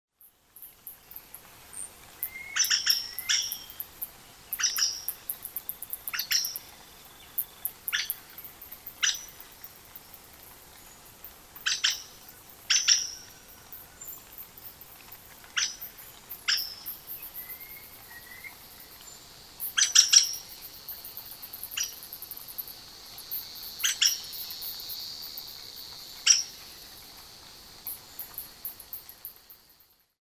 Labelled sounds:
Saffron Toucanet (Pteroglossus bailloni)
- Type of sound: call
- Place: Brazil Parque Nacional Itatiaia (alrededores Hotel do Ype), Rio de Janeiro, Brazil
- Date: 2004-02-22